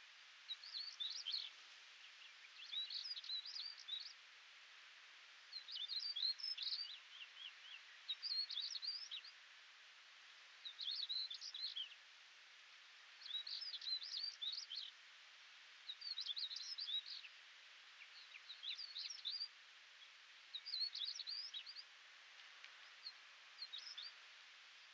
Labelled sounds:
European Stonechat (Saxicola rubicola)
- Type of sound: song